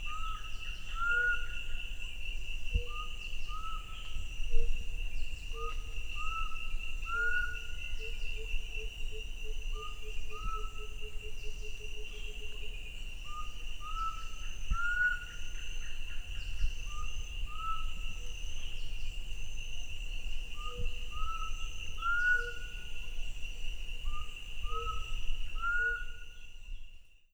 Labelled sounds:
Black Cuckoo (Cuculus clamosus)
- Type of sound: song